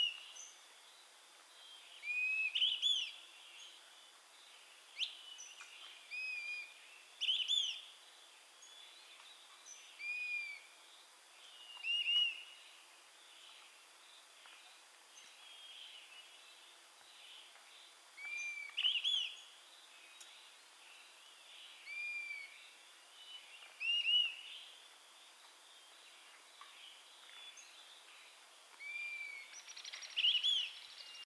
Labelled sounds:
Dusky-capped Flycatcher (Myiarchus tuberculifer)